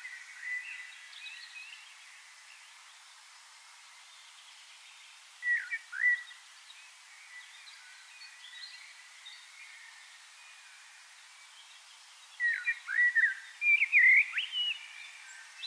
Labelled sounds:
Common Blackbird (Turdus merula)
- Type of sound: song